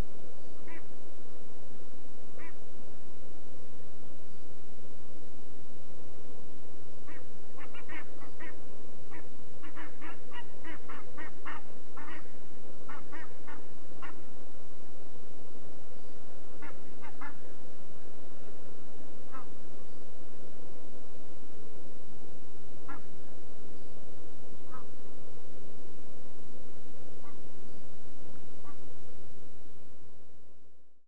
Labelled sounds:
Barnacle Goose (Branta leucopsis)
- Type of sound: nocturnal flight call